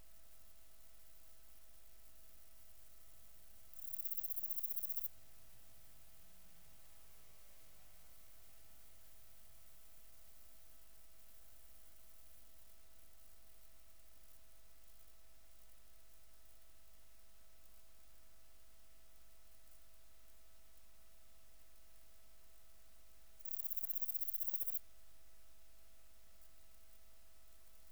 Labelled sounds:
Pyrenean Bush-cricket (Antaxius hispanicus)